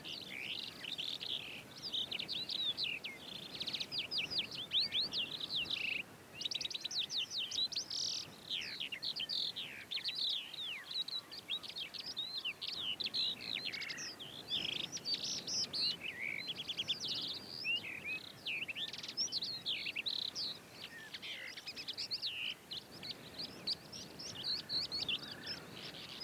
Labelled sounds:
Calandra Lark (Melanocorypha calandra)